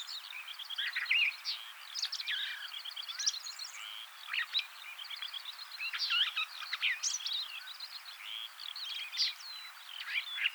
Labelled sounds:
Song Thrush (Turdus philomelos)